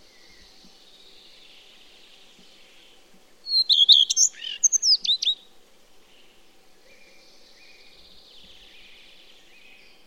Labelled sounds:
Common Redstart (Phoenicurus phoenicurus)